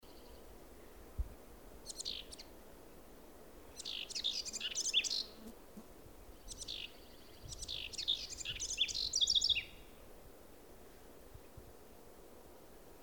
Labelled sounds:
House Wren (Troglodytes aedon)
- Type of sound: song
- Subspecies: parkmanii
- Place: La Corona Arriba, Sierra San Pedro Martir, Baja California, Mexico
- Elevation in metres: 2400
- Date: 2001-06-16